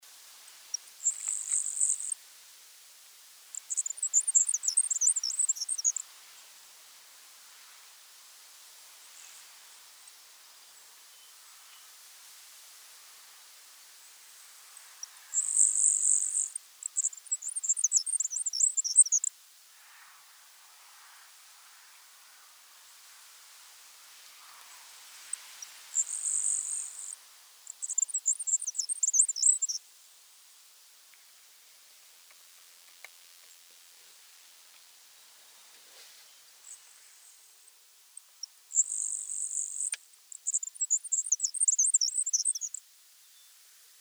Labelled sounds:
Grasshopper Sparrow (Ammodramus savannarum)
- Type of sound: song
- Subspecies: ammolegus
- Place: Las Cienegas National Conservation Area, Arizona, United States
- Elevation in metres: 1400
- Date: 2011-08-18 14:01
- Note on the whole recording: 2nd cut of this individual